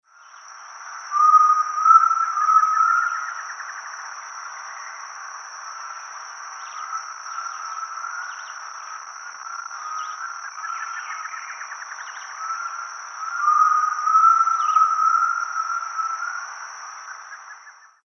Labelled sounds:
Undulated Tinamou (Crypturellus undulatus)
- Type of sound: song
- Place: Punto Alto, Alto Paraguay, Paraguay
- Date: 2003-01-13